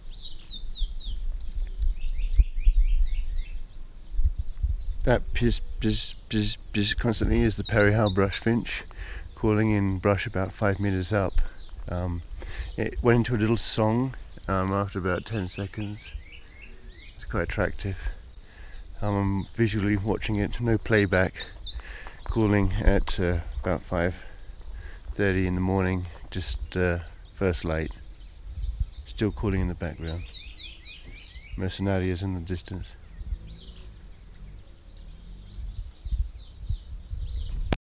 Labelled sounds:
Black-fronted Brushfinch (Atlapetes nigrifrons)